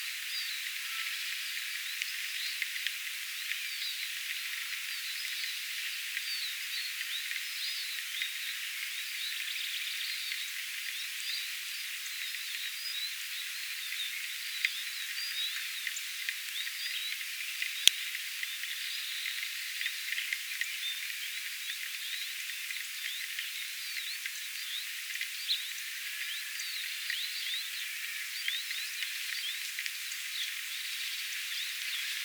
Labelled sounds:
Eurasian Siskin (Spinus spinus)
- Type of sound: call
- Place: Baikal Ringing Station, Tankhoy, Irkutsk, Russian Federation
- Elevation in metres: 440
- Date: 2018-05-24 05:57